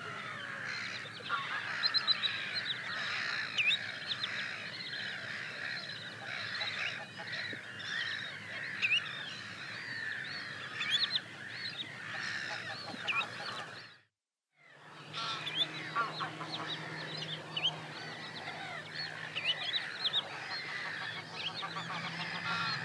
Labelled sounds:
Spotted Redshank (Tringa erythropus)
- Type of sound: call